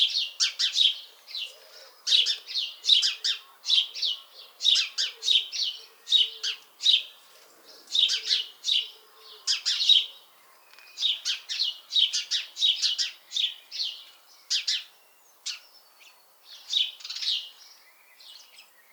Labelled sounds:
House Sparrow (Passer domesticus)
- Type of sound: song